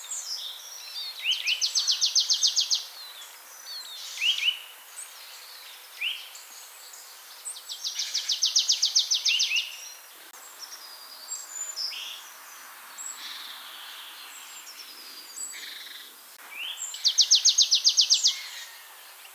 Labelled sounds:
Marsh Tit (Poecile palustris)
- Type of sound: song, klappergesang (chatter strophes)
- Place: field forest Hagenheim N, Hofstetten, Landsberg/Lech, Oberbayern, Bayern, Germany
- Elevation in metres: 700
- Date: 2021-02-20 11:08